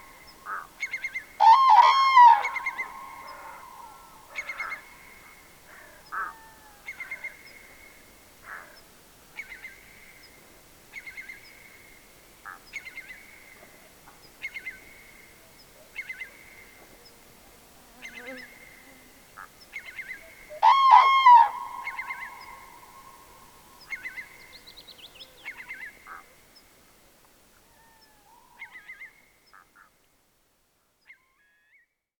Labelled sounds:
Common Crane (Grus grus)